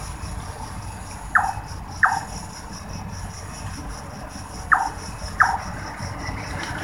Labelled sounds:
Large-tailed Nightjar (Caprimulgus macrurus)
- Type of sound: call
- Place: Punggol Waterway Park (near Singapore), Singapore
- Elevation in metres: 30
- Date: 2018-08-20 19:58